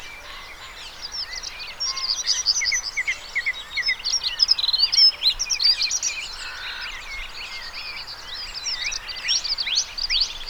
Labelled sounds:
Yellowhammer (Emberiza citrinella)
- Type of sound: song
- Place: Welwyn Hatfield (near Hatfield), Hertfordshire, England, United Kingdom
- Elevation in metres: 80
- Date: 2023-06-11 06:07